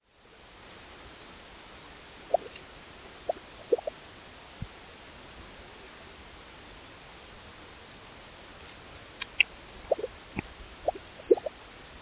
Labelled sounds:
Gunnison Grouse (Centrocercus minimus)
- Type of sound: song
- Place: Hickman Flats, near Monticello, San Juan County, Utah, United States
- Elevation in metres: 2100
- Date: 2011-04-02 07:28
- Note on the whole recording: Eleven males displaying on a lek